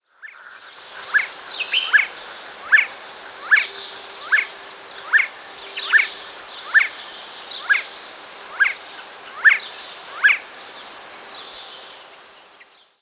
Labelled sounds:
Sand Partridge (Ammoperdix heyi)
- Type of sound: song
- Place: Har Hanegev Hadromi (near Eilat), Be'er Sheva, South District, Israel
- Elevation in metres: 190
- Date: 2016-04-14 09:14